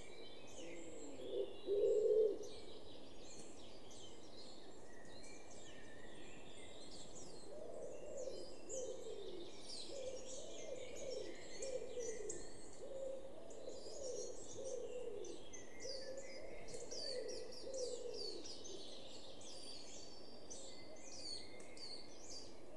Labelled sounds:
Common Wood Pigeon (Columba palumbus)
- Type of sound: song